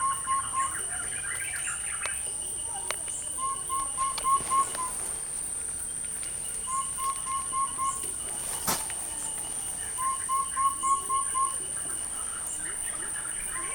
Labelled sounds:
White-spotted Flufftail (Sarothrura pulchra)
- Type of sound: song
- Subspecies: pulchra
- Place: Aboabo, Kakum National Park, Ghana
- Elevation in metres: 100
- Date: 2021-11-05 11:00